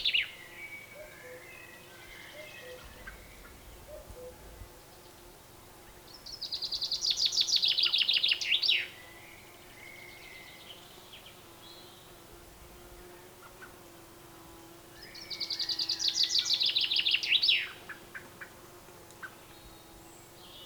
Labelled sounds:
Common Chaffinch (Fringilla coelebs)
- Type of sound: song